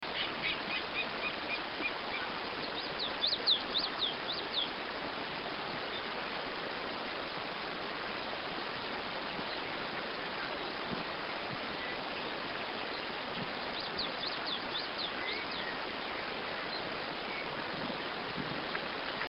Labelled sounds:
Stripe-tailed Yellow Finch (Sicalis citrina)
- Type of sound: song
- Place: Campo Grande, Itaiópolis, Santa Catarina, Brazil
- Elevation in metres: 908
- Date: 2008-01-17 09:43